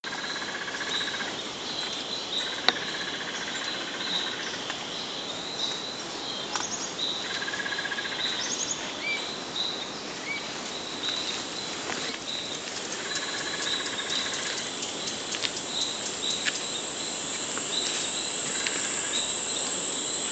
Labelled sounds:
Dusky Spinetail (Synallaxis moesta)
- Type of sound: song
- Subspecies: moesta
- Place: Santa María, Boyacá, Colombia
- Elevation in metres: 800
- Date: 2016-06-23 09:00